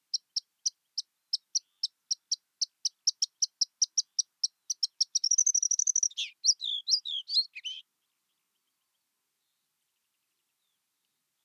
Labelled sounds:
Bluethroat (Luscinia svecica)
- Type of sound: song